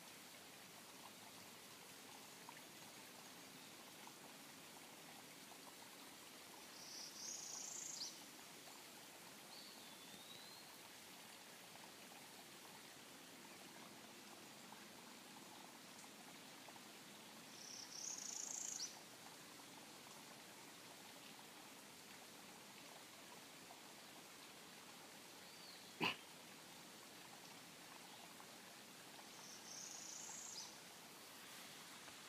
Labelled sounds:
Northern Parula (Setophaga americana)